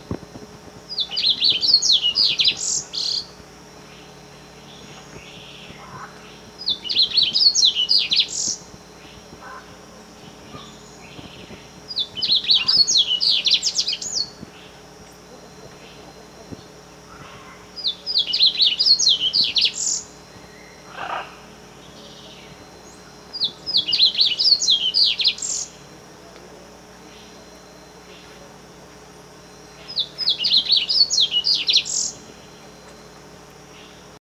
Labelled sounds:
Yellow-bellied Seedeater (Sporophila nigricollis)
- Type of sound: song